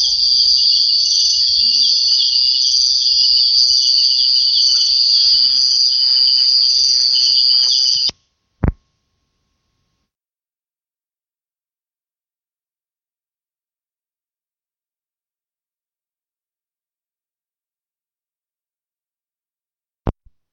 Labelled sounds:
Rufous Fishing Owl (Scotopelia ussheri)
- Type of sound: call